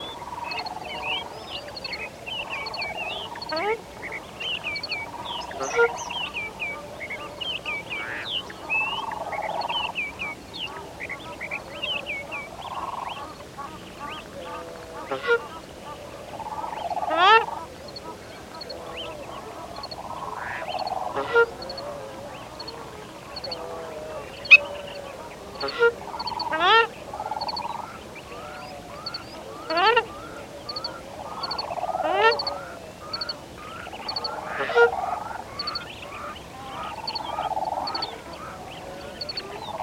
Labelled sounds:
Blue Crane (Grus paradisea)
- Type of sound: flight call
- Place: Emthanjeni Local Municipality, Bo-Karoo, Northern Cape, South Africa
- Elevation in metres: 1300
- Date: 2020-10-15 05:30